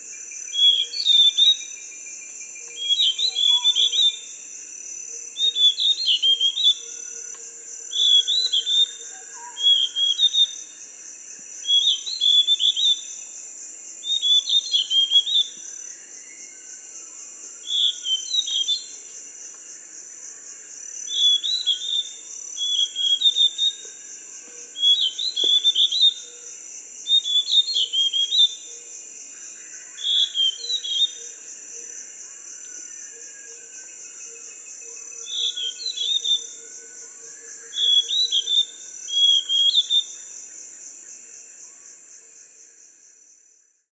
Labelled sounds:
Forest Robin (Stiphrornis erythrothorax)
- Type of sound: song